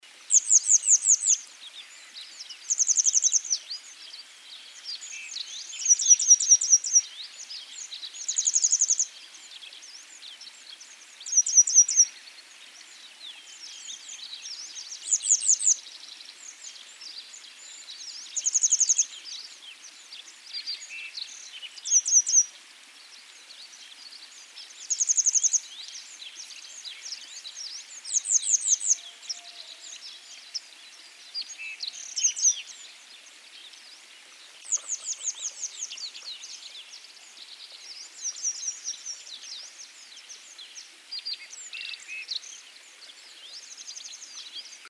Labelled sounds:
Grey Wagtail (Motacilla cinerea)
- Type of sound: song
- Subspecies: cinerea
- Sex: male
- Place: Erdene, Ulaanbaatar (approx location), Mongolia
- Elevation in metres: 2000
- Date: 2019-05-22 06:49